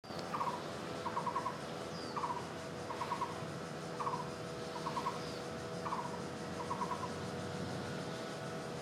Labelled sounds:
Taiwan Barbet (Psilopogon nuchalis)
- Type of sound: song
- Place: Zhongzheng District (near Taipei), Taipei City, Taiwan
- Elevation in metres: 10
- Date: 2018-08-03 09:30